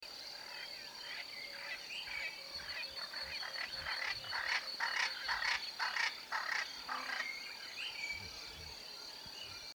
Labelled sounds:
Red-necked Spurfowl (Pternistis afer)
- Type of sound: call
- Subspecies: cranchii
- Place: Ruma National Park, Kenya
- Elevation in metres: 1200
- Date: 2018-11-14 08:30